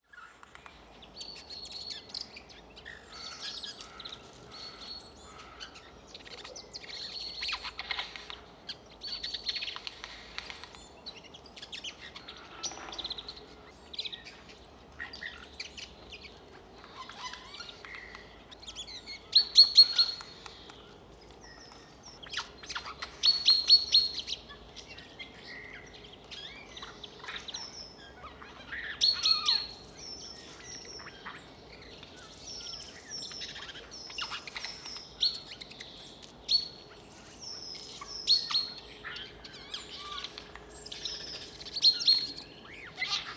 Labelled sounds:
Eurasian Jay (Garrulus glandarius)
- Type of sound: song
- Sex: male
- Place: Bådahällan, Umeå Municipality, Västerbotten County, Sweden
- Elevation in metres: 0
- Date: 2023-02-15 08:00
- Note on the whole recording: SNR 47dB (ISO/ITU)